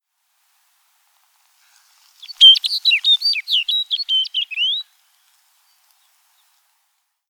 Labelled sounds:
Snow Bunting (Plectrophenax nivalis)
- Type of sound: flight song
- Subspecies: townsendi
- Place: St. Paul Island, Alaska, United States
- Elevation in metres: 30
- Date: 2012-06-12 14:52